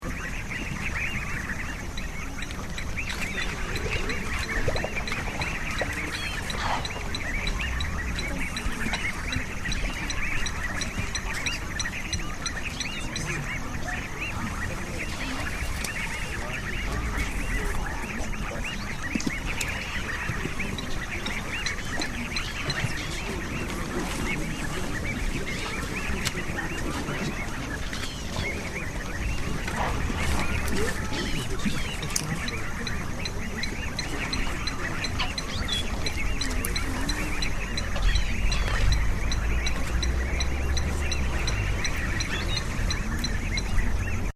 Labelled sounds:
Double-banded Sandgrouse (Pterocles bicinctus)
- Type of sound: call
- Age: adult
- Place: Okaukuejo, Oshana Region, Namibia
- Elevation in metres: 1100
- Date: 2010-07-25 19:00
- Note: Recorded with Zoom H2 digital recorder in mp3 format; normalized